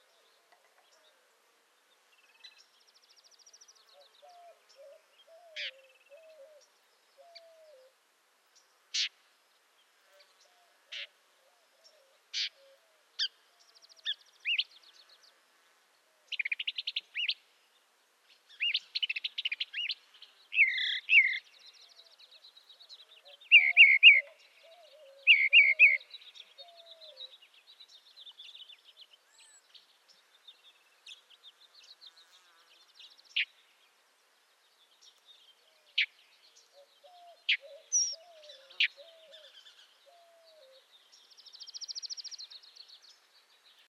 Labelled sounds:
Northern Mockingbird (Mimus polyglottos)
- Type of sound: song